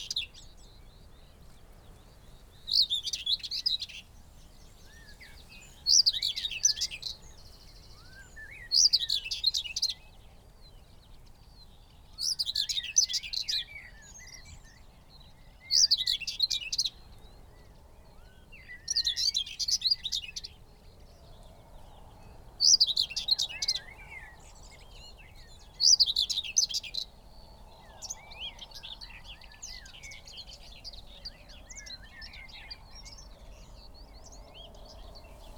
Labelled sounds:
Common Whitethroat (Curruca communis)
- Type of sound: song